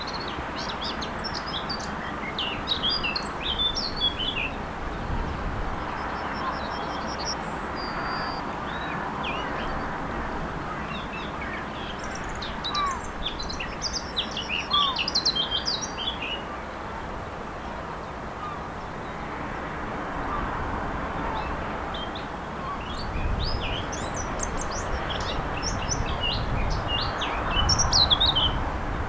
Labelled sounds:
Eurasian Blackcap (Sylvia atricapilla)
- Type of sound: song
- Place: Gedser, Kroghage, Denmark
- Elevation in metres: 1
- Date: 2014-04-27 05:33
- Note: Song variant. Noisy sea in background